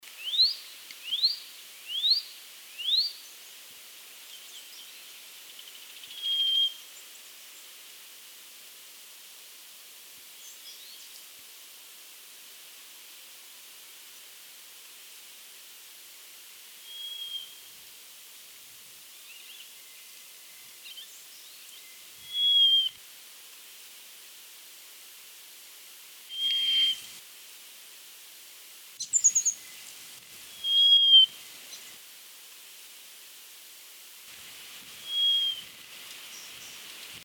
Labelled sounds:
Cinnamon-breasted Warbler (Euryptila subcinnamomea)
- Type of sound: song
- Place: Skitterykloof, South Africa
- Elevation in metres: 550
- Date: 2019-10-22 08:36